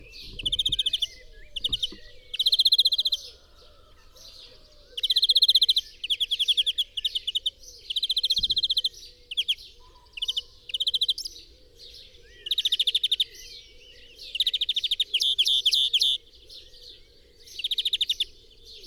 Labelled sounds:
European Greenfinch (Chloris chloris)
- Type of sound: call
- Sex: male
- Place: Ryedale District (near Helperthorpe), North Yorkshire, England, United Kingdom
- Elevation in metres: 80
- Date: 2013-05-28 05:10
- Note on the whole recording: Greenfinch calls ... not filtered ... parabolic ... initial handling noise